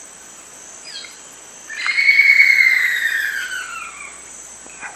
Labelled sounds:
Amazonian Barred Woodcreeper (Dendrocolaptes certhia)
- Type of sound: song
- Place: Presidente Figueiredo, Amazonas, Brazil
- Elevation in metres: 70
- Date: 2019-08-01 10:26